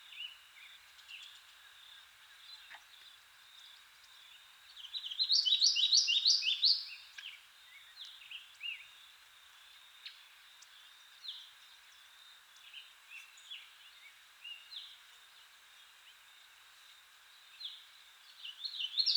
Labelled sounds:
Painted Whitestart (Myioborus pictus)
- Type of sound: song